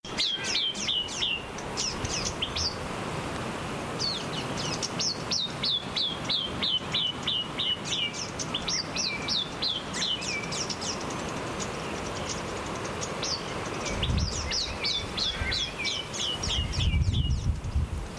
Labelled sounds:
Red-faced Cisticola (Cisticola erythrops)
- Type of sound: song
- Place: Road from Pafuri Picnic Area to Crook's Corner, Limpopo, South Africa
- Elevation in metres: 200
- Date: 2015-12-16 07:00
- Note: Bird heard calling from low vegetation early in the morning in summer